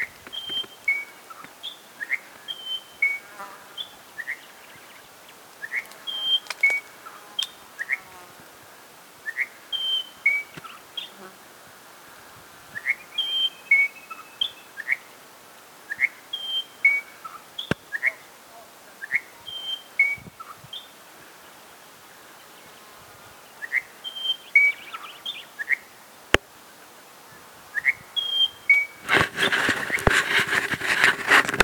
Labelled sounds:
Black-throated Whipbird (Psophodes nigrogularis)
- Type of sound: song